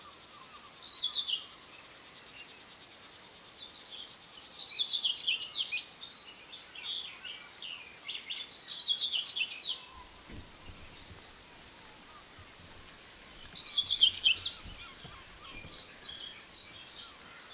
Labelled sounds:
River Warbler (Locustella fluviatilis)
- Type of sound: song